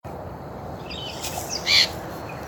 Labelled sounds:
Mangrove Honeyeater (Gavicalis fasciogularis)
- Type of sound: call
- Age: adult
- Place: Nudgee Beach, Brisbane City, Queensland, Australia
- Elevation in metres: 0
- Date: 2020-06-16 08:58
- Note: call made when taking off